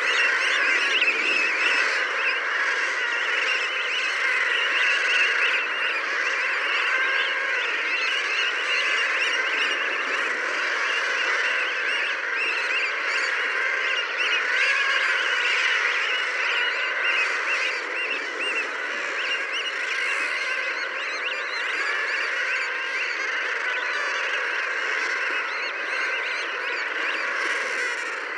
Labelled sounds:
Common Murre (Uria aalge)
- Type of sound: call